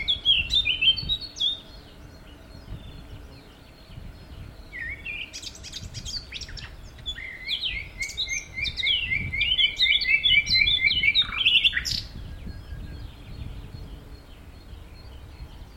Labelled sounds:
Eurasian Blackcap (Sylvia atricapilla)
- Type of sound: song